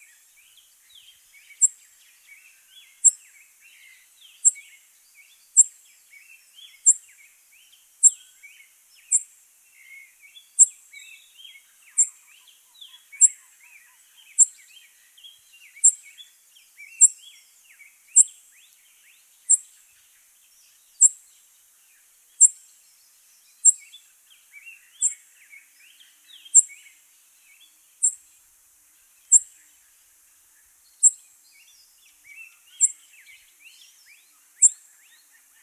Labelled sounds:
Buff-bridled Inca Finch (Incaspiza laeta)